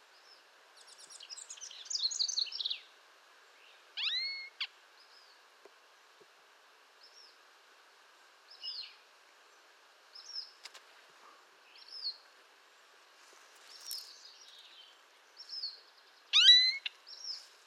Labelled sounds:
Eared Quetzal (Euptilotis neoxenus)